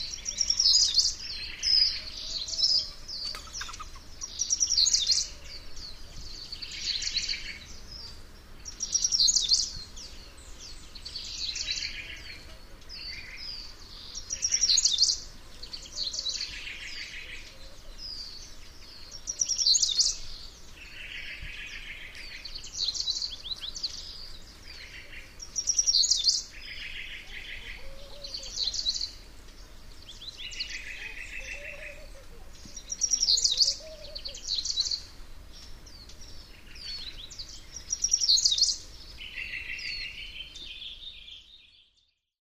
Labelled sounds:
Cinnamon-breasted Bunting (Emberiza tahapisi)
- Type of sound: song